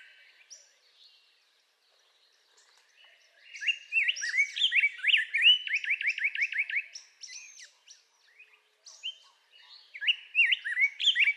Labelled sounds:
Yellow Grosbeak (Pheucticus chrysopeplus)
- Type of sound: song